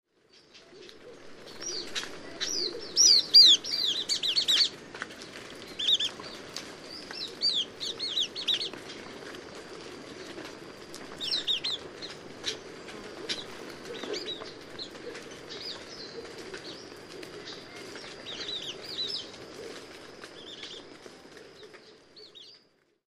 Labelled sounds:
Fiji White-eye (Zosterops explorator)
- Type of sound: call
- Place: Vunisea - Namara Road, Kadavu, Fiji
- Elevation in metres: 100
- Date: 2012-06-27 17:08
- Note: Calls of a small flock of foraging birds. Recording equipment: Telinga pro 7 stereo dat mic, sound devices 702